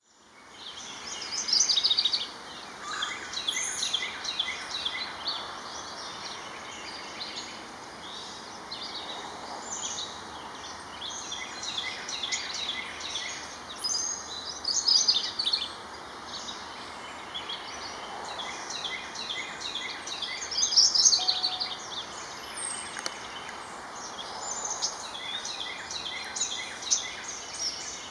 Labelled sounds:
Mourning Warbler (Geothlypis philadelphia)
- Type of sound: call, song
- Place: Salford Township (near Telford), Montgomery County, Pennsylvania, United States
- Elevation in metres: 90
- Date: 2021-05-20 07:25